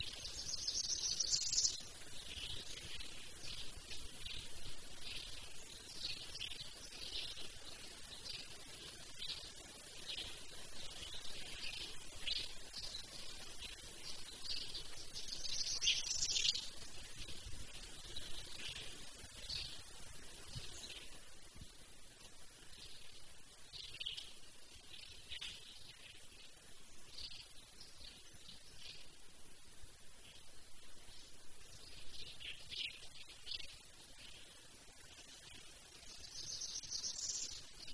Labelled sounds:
Tropical Parula (Setophaga pitiayumi)
- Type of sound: song
- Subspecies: pulchra
- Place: SE of Sayulita Nayarit Mexico, Mexico
- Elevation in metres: 40
- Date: 2017-06-17 11:00